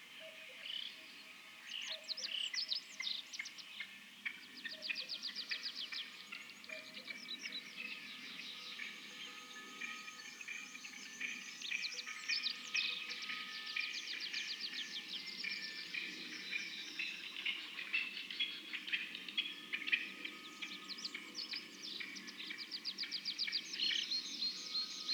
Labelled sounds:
Rock Partridge (Alectoris graeca)
- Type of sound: subsong